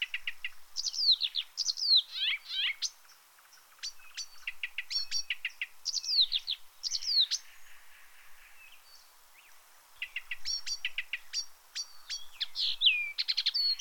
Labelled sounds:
Blyth's Reed Warbler (Acrocephalus dumetorum)